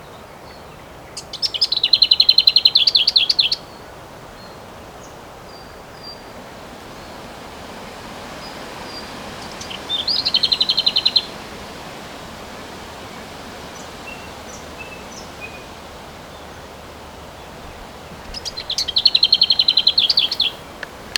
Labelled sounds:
Lesser Whitethroat (Curruca curruca)
- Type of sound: song